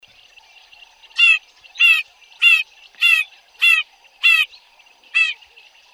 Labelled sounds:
Acacia Pied Barbet (Tricholaema leucomelas)
- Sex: female
- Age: adult
- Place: Location unknown - Eastern Cape, South Africa
- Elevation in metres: 250
- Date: 1964-04-14 09:30